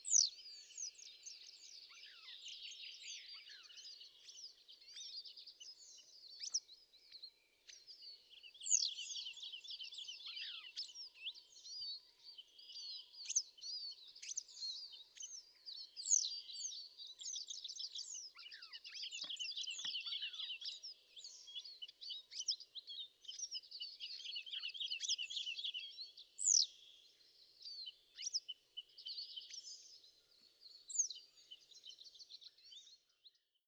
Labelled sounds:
Western Yellow Wagtail (Motacilla flava)
- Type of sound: song